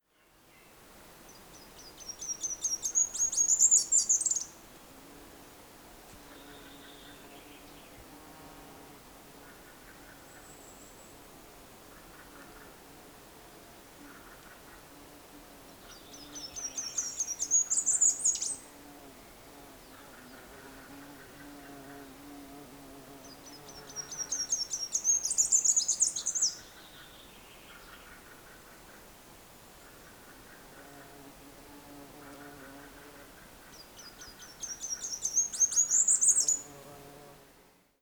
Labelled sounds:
Goldcrest (Regulus regulus)
- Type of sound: song
- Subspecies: azoricus
- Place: S.Miguel, Açores, Portugal
- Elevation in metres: 700
- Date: 2015-07-05 16:00